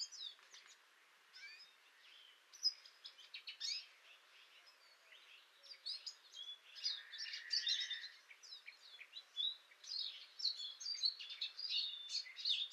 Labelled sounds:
Lesser Goldfinch (Spinus psaltria)
- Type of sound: song